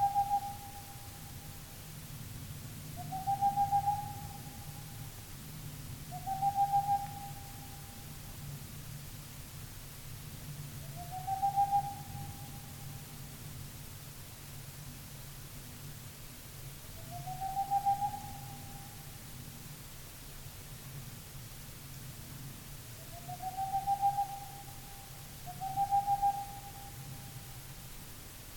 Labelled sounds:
Boreal Owl (Aegolius funereus)
- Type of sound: song